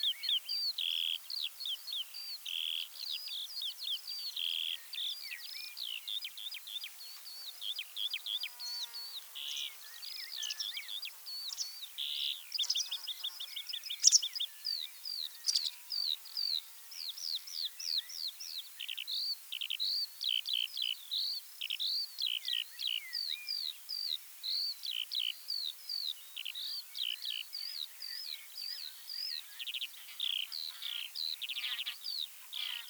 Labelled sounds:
Eurasian Skylark (Alauda arvensis)
- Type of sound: song